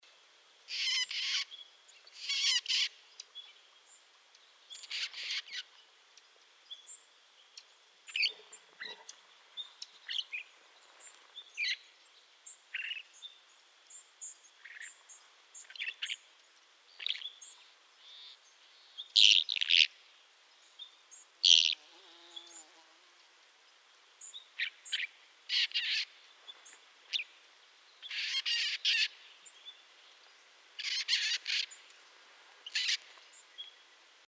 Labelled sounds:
Loggerhead Shrike (Lanius ludovicianus)
- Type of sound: call, song
- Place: San Simon Cienega, Cochise County, Arizona, United States
- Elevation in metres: 1100
- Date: 2014-10-18 08:46